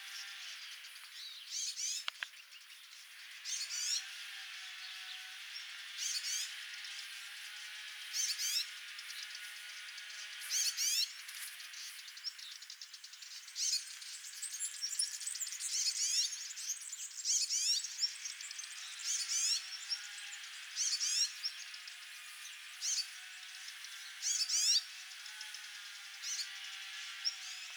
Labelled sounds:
European Serin (Serinus serinus)
- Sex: male
- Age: adult
- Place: Boujan-sur-Libron, Hérault, Occitanie, France
- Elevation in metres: 60
- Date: 2020-05-21 19:30